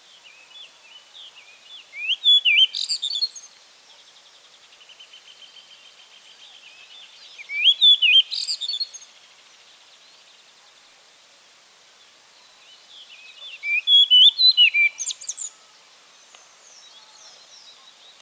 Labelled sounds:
Chiguanco Thrush (Turdus chiguanco)
- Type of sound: song